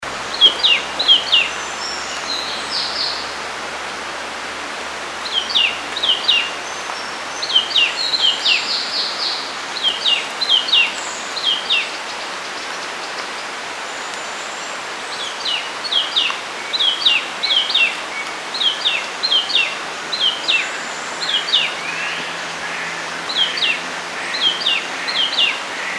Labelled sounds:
Temminck's Babbler (Pellorneum pyrrogenys)
- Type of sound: song
- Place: Mount Kinabalu, Sabah, Borneo, Malaysia
- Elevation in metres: 1600
- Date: 2008-07-09